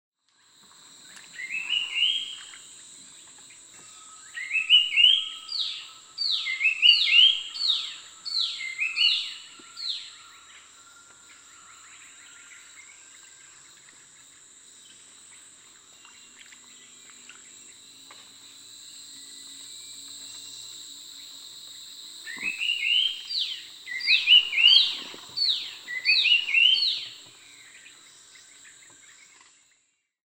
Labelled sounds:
White-chested Babbler (Pellorneum rostratum)
- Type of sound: song
- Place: Lower Kinabatangan River, Sabah, Borneo, Malaysia
- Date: 2017-02-12 09:00
- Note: Song and duet